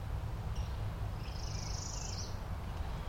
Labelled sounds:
Northern Parula (Setophaga americana)
- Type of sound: song
- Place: Châteauguay, Canada
- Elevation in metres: 30
- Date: 2015-05-14 10:00